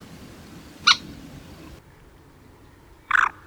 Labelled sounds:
Common Moorhen (Gallinula chloropus)
- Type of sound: call
- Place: Osa river, Orbetello, Italy
- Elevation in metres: 0
- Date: 2006-10-14 18:30